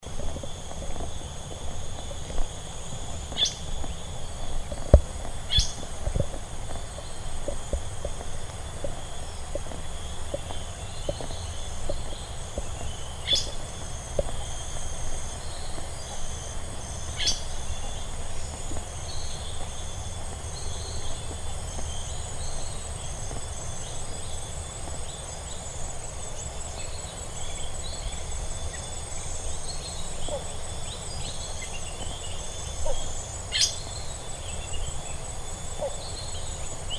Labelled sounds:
Buff-vented Bulbul (Iole crypta)
- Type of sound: call
- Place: Hala Bala Wildlife Research Station, Tambon Lochut, Amphoe Waeng, Chang Wat Narathiwat, Thailand
- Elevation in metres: 140
- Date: 2013-02-11 15:00